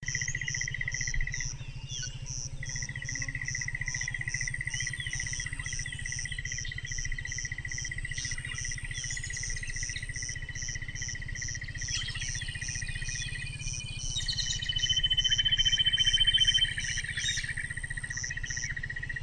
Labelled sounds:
Crested Barbet (Trachyphonus vaillantii)
- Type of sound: song
- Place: Rwakobo, Nyabushozi, Kiruhura, Western Region, Uganda
- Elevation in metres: 1300
- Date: 2020-03-01 10:00